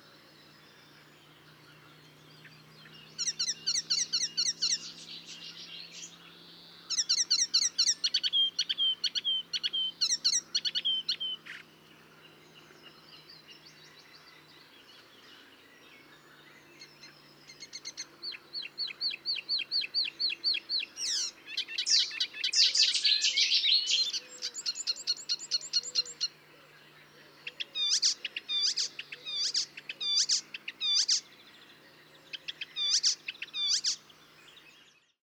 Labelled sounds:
Icterine Warbler (Hippolais icterina)
- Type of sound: song